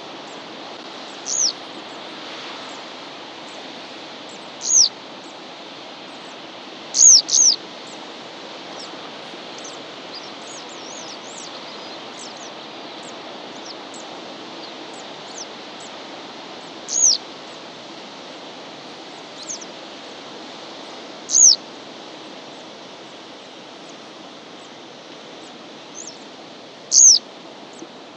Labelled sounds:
Western Yellow Wagtail (Motacilla flava)
- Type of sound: call